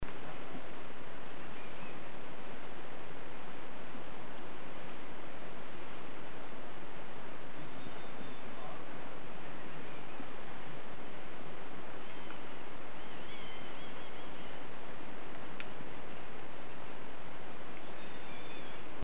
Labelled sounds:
Northern Mountain Cacique (Cacicus leucoramphus)
- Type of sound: Song
- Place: Soata (Reserva de Aves para Amazilia castaneiventris y Macroagelaius), Colombia
- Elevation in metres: 2500